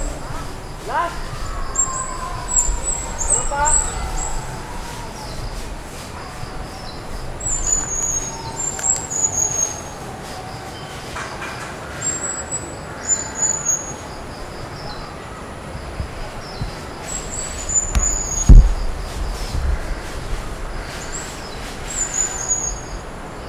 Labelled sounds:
Guaiabero (Bolbopsittacus lunulatus)
- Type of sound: song